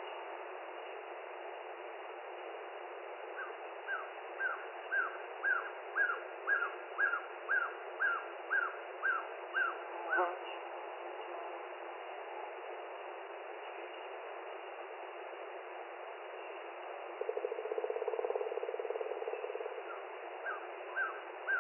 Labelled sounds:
Amazonian Trogon (Trogon ramonianus)
- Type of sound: song